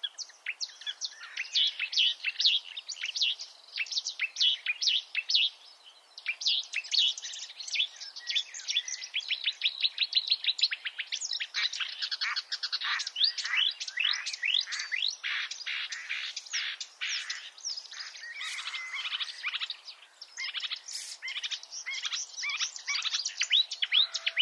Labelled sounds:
Marsh Warbler (Acrocephalus palustris)
- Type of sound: song